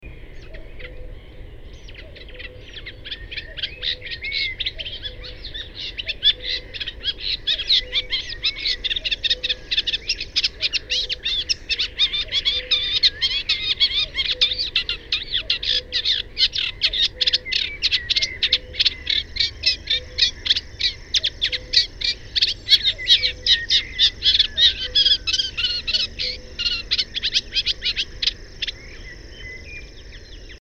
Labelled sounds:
Eurasian Reed Warbler (Acrocephalus scirpaceus)
- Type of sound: song
- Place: Årike fyris (near Uppsala), Uppsala, Uppsala län, Sweden
- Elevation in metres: 0
- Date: 2019-06-01 05:30
- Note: Bird in reed bed next to Sunnerstaviken